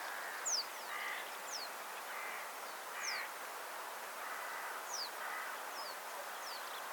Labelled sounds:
Common Reed Bunting (Emberiza schoeniclus)
- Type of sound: call
- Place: Arrondissement de Cherbourg (near Vicq-sur-Mer), Manche, Normandy, France
- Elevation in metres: 0
- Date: 2022-11-14 10:30